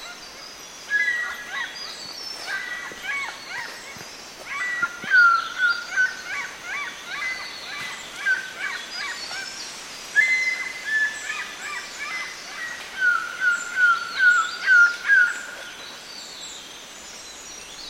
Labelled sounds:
Sulawesi Hawk-Eagle (Nisaetus lanceolatus)
- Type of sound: call